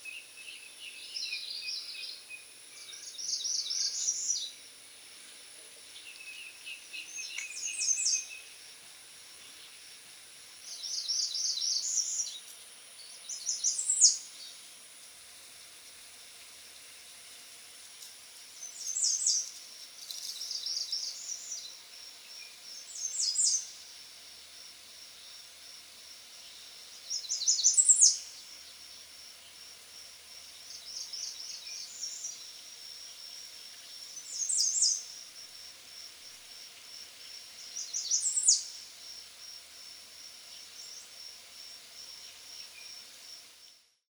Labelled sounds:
American Redstart (Setophaga ruticilla)
- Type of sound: song